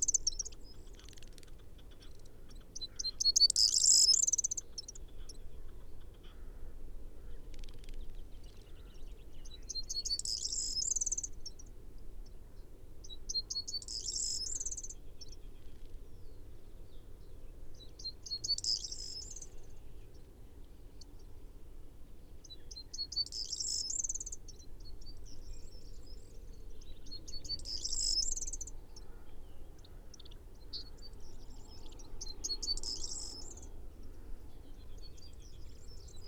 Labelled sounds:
Corn Bunting (Emberiza calandra)
- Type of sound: song